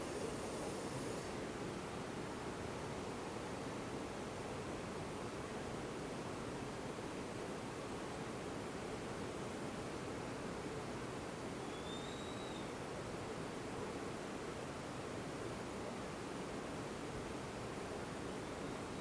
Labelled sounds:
Buffy Fish Owl (Ketupa ketupu)
- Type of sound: call
- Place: Merarap Hot Spring Lodge Sarawak, Malaysia
- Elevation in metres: 500
- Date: 2018-05-06 20:30